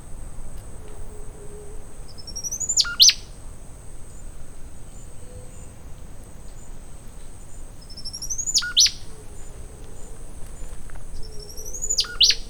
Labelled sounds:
Bay Wren (Cantorchilus nigricapillus)
- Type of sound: song